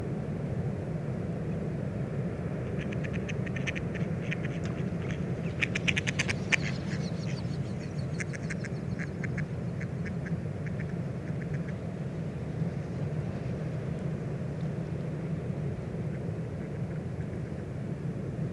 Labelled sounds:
Mallard (Anas platyrhynchos)
- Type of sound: nocturnal flight call
- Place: Barleycove, County Cork, Ireland
- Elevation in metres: 0
- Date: 2022-11-13 02:30